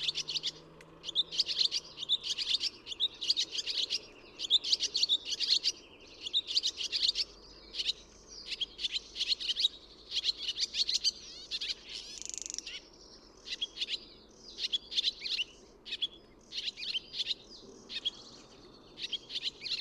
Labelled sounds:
Barn Swallow (Hirundo rustica)
- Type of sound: song